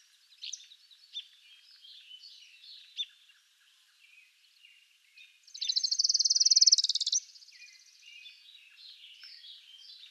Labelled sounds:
Orange-crowned Warbler (Leiothlypis celata)
- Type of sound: song